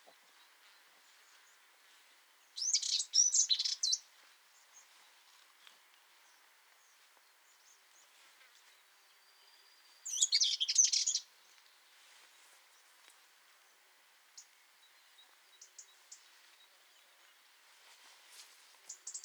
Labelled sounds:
Moltoni's Warbler (Curruca subalpina)
- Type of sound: song